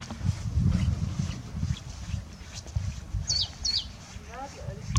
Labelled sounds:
Great Tit (Parus major)
- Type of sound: call
- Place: Rhein-Sieg-Kreis (near Ruppichteroth), Köln, Nordrhein-Westfalen, Germany
- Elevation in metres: 220
- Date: 2024-01-28 09:16
- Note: Unusual call